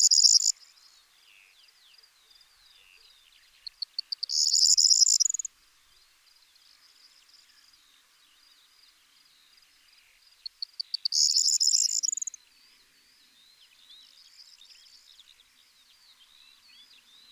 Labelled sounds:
Corn Bunting (Emberiza calandra)
- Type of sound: song